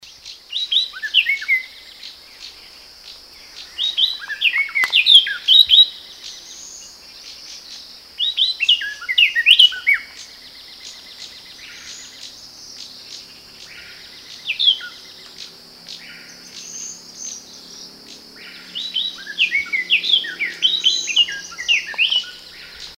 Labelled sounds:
Rwenzori Hill Babbler (Sylvia atriceps)
- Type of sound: song
- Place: Mount Oku, Bamenda Highlands, Cameroon
- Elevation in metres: 2500
- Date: 2012-04-04
- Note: the 'chub...chub...chub' is the stonechat calling